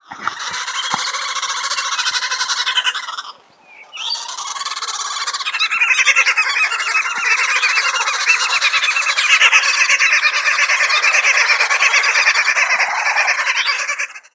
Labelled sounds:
Green Wood Hoopoe (Phoeniculus purpureus)
- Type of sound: flight call
- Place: Klerksdorp, Southern DC, North West, South Africa
- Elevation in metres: 1400
- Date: 2019-06-28 07:30
- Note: Flock calling to each other from trees above small river